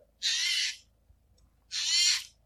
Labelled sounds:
Eurasian Jay (Garrulus glandarius)
- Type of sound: call
- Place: San Biagio della Cima, Province of Imperia, Liguria, Italy
- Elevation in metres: 300
- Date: 2020-11-22 12:38